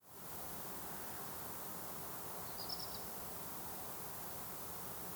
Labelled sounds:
Black Redstart (Phoenicurus ochruros)
- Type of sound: nocturnal flight call
- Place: Amersfoort, Amersfoort, Utrecht, Netherlands
- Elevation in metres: 30
- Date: 2022-04-13 00:09